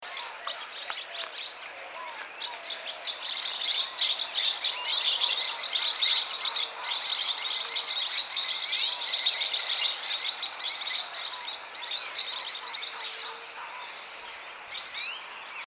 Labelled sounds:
Mexican Parrotlet (Forpus cyanopygius)
- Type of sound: flight call
- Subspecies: cyanopygius
- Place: Camino Singayta, San Blas, Nayarit, Mexico
- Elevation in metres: 20
- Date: 2015-04-11 08:18
- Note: Calls from a group